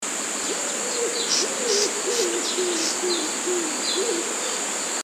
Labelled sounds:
Pink-headed Imperial Pigeon (Ducula rosacea)
- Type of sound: song
- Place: Tanahjampea island, Indonesia
- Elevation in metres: 45
- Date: 2013-10-16 10:40